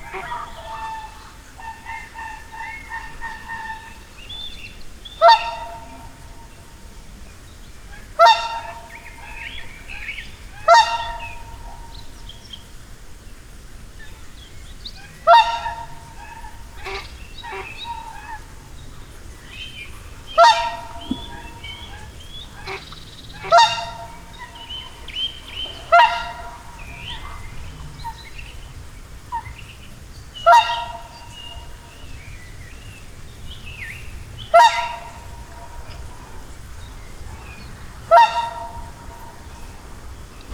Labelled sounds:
Whooper Swan (Cygnus cygnus)
- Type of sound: call